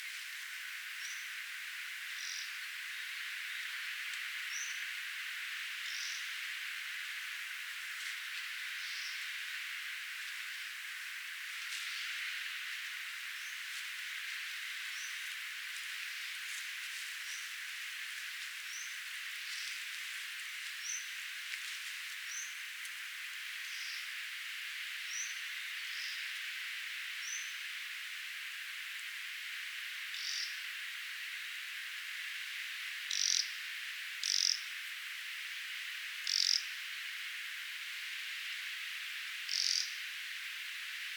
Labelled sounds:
Taiga Flycatcher (Ficedula albicilla)
- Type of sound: call
- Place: Baikal Ringing Station, Tankhoy, Irkutsk, Russian Federation
- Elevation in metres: 440
- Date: 2018-05-29 16:12